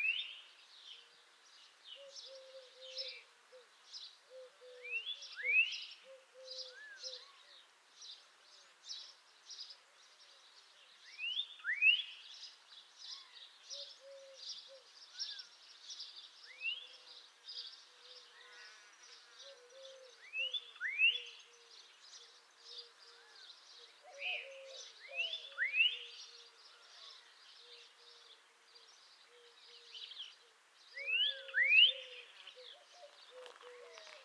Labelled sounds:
Pyrrhuloxia (Cardinalis sinuatus)
- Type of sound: song